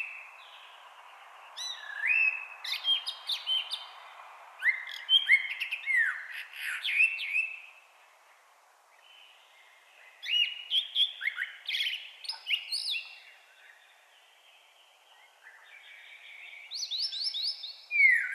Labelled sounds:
Chinese Blackbird (Turdus mandarinus)